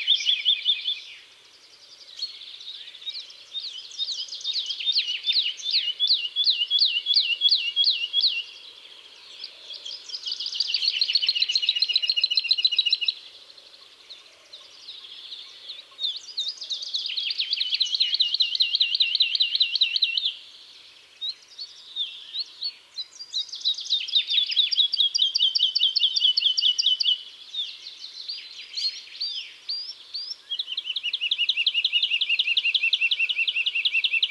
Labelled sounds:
Woodlark (Lullula arborea)
- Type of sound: song